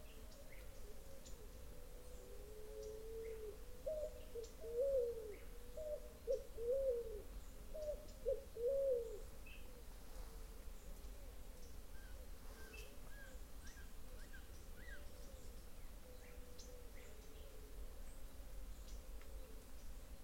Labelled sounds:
Picazuro Pigeon (Patagioenas picazuro)
- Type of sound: song
- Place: Botucatu, São Paulo, Brazil
- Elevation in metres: 850
- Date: 2018-05-01 07:00